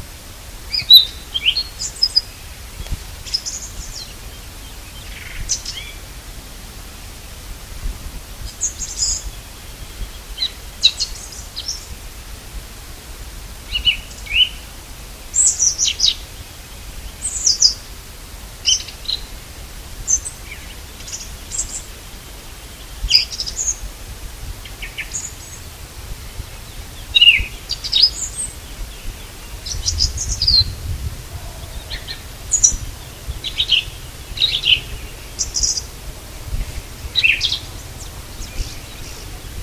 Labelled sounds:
Song Thrush (Turdus philomelos)
- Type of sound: song